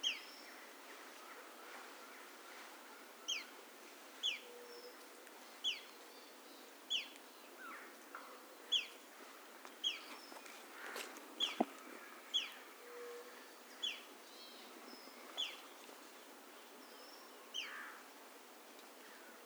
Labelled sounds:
Pale-tipped Inezia (Inezia caudata)
- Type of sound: call